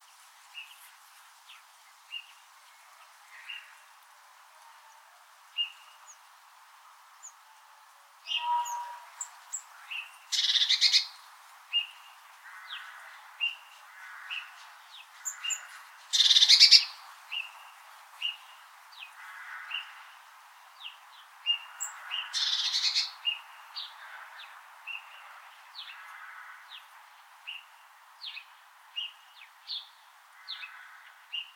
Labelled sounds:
House Sparrow (Passer domesticus)
- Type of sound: call
- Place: Augsburg, Vogelmauer 13, Germany
- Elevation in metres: 480
- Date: 2015-03-20 12:30
- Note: 'call ?' -- In my backhouse - neighberhoods garden